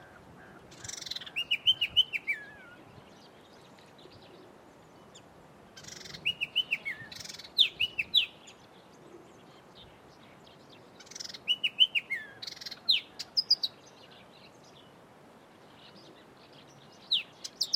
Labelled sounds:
Chestnut-vented Warbler (Curruca subcoerulea)
- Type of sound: song
- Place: Willowmore, Western District, Eastern Cape, South Africa
- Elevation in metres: 900
- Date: 2017-09-15 11:30
- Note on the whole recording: Bird heard and seen singing while foraging in Acacia trees near a drainage line in the Karoo in early spring